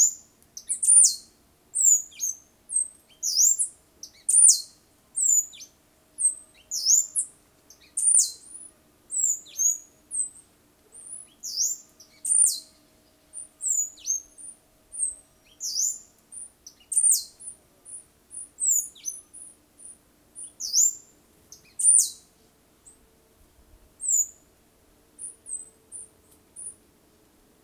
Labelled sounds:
Grey-browed Brushfinch (Arremon assimilis)